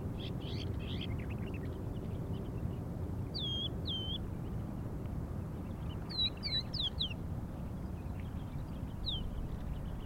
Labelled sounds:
Crested Lark (Galerida cristata)
- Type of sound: song